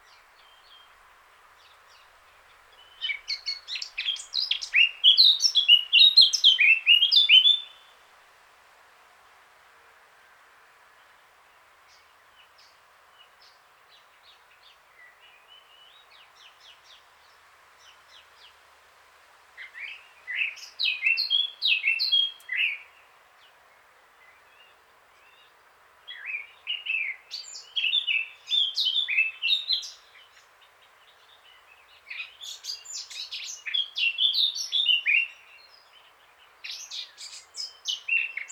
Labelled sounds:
Eurasian Blackcap (Sylvia atricapilla)